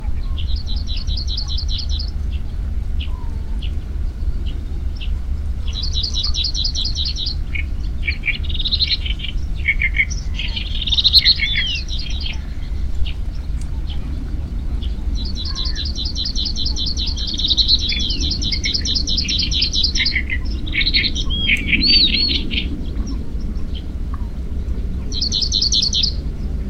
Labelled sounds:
Richard's Pipit (Anthus richardi)
- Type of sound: flight call
- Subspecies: ussuriensis
- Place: Beijing, Beijing Shi, China
- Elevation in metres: 480
- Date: 2017-05-12 11:00